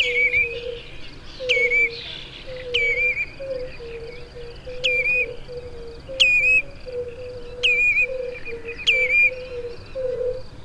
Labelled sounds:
Common Redshank (Tringa totanus)
- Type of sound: call allarm